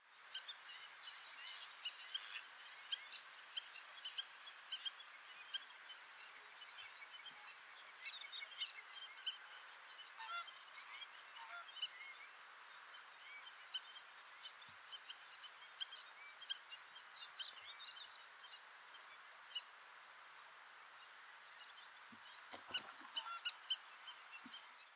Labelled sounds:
Black-winged Stilt (Himantopus himantopus)
- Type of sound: call
- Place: Technopôle, Dakar, Senegal
- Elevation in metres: 0
- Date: 2016-08-06 09:00
- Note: Several birds calling